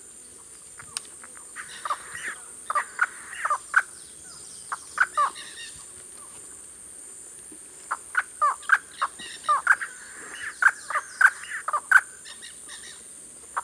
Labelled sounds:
Manu Antbird (Cercomacra manu)
- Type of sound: call, song
- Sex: male
- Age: adult
- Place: Canutama, Amazonas, Brazil
- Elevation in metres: 90
- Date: 2023-09-29 07:30